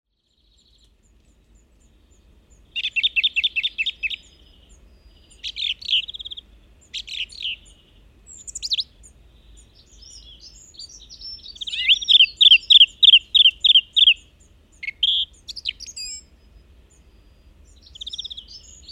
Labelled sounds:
Song Thrush (Turdus philomelos)
- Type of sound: song
- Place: Hulsig Strand, Skagen, Frederikshavn Municipality, North Denmark Region, Denmark
- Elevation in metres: 0
- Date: 2020-04-17 07:00
- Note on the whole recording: Normal territory song. Ocean noise background